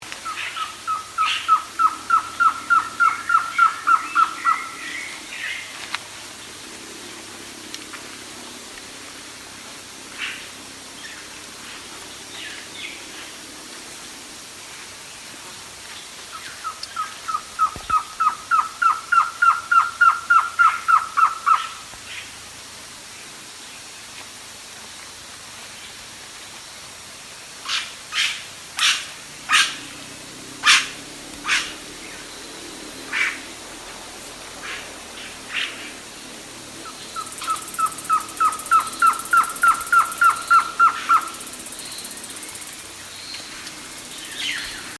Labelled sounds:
Surucua Trogon (Trogon surrucura)
- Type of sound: song
- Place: Parque Provincial Cruce Caballero, San Pedro, Misiones, Argentina
- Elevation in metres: 650
- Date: 2016-12-07 15:00
- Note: About 25ft away in mid-story of Araucaria forest. Amplified and 96 hz high pass filter with Audacity